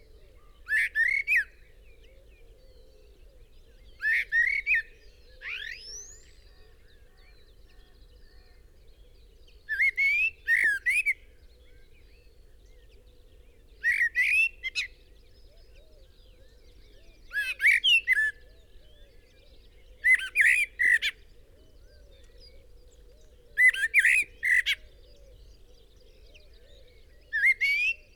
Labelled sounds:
Common Blackbird (Turdus merula)
- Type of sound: song